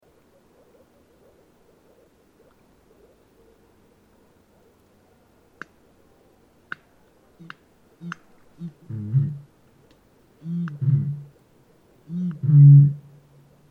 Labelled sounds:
Eurasian Bittern (Botaurus stellaris)
- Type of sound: song
- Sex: male
- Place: Zielonka, Wielkopolskie Voivodeship, Poland
- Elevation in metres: 80
- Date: 2014-03-28 19:00